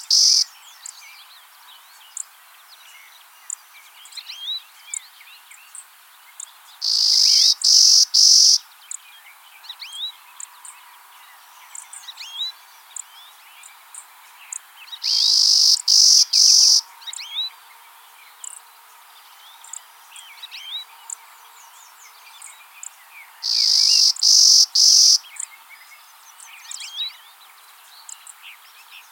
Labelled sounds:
Clay-colored Sparrow (Spizella pallida)
- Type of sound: song